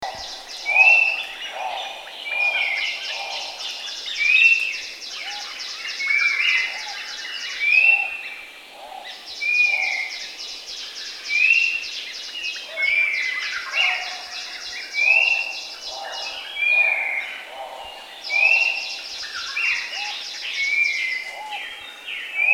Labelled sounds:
White-chested Alethe (Chamaetylas fuelleborni)
- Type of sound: song
- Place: Chowo Forest patch, Nyika NP, Zambia
- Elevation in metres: 2200
- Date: 2015-12-01 05:55